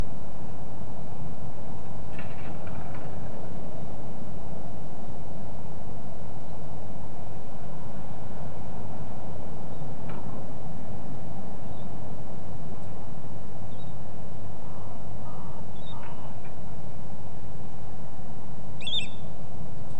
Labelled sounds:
American Golden Plover (Pluvialis dominica)
- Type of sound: flight call
- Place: Ballyvoge, Cork, County Cork, Ireland
- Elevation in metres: 50
- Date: 2021-10-15 07:30